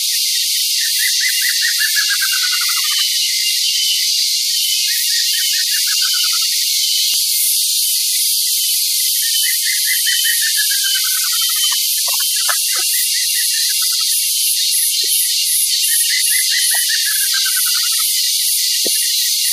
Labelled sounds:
Plain Antvireo (Dysithamnus mentalis)
- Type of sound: song
- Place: Santa Rita do Novo Destino, Goiás, Chácara Jayrson, Brazil
- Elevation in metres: 500
- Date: 2020-11-06 9:57